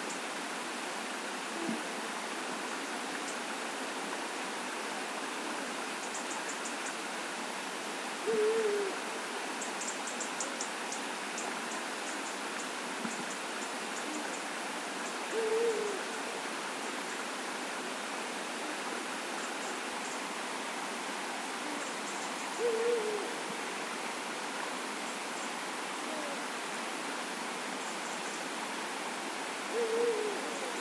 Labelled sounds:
Eurasian Eagle-Owl (Bubo bubo)
- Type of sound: song